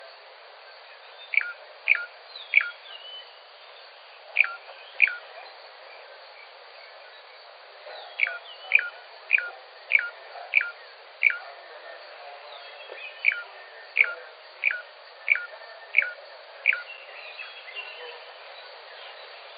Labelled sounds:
Pale Batis (Batis soror)
- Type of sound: call
- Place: Mbatamila, Mecula, Niassa, Mozambique
- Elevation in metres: 500
- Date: 2016-12-10 07:17